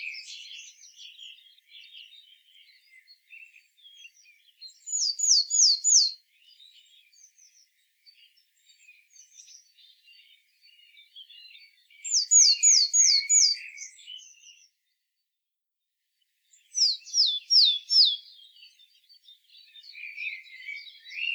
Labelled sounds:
Willow Tit (Poecile montanus)
- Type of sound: song